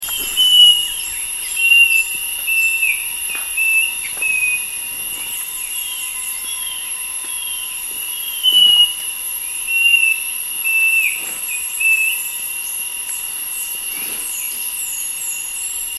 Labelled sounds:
Striated Wren-Babbler (Ptilocichla mindanensis)
- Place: PICOP, Bislig, Mindanao, Philippines
- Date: 2009-05-06 11:00